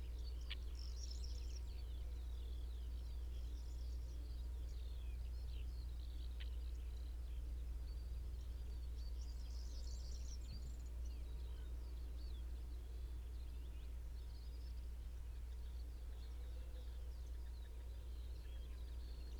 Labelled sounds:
Grey Partridge (Perdix perdix)